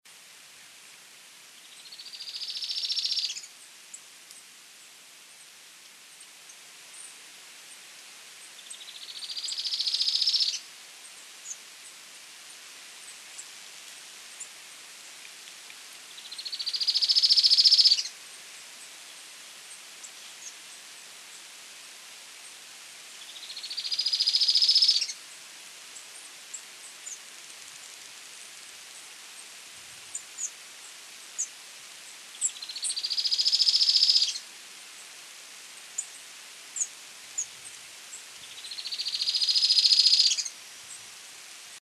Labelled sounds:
Black-throated Thistletail (Asthenes harterti)
- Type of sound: song
- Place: Corani, Chapare, Cochabamba, Bolivia
- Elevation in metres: 3300
- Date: 2021-02-23 18:05
- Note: DCB 829-12